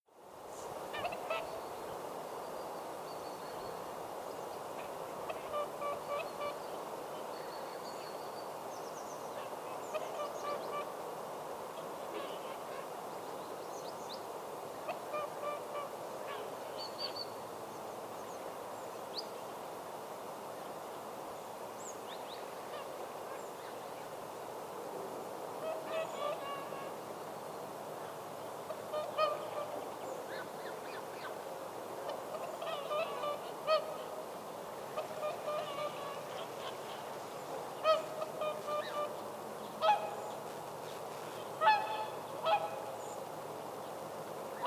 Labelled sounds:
Whooper Swan (Cygnus cygnus)
- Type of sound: call
- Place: Kallvik, Helsinki, Uusimaa, Finland
- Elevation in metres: 0
- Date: 2019-11-01 09:45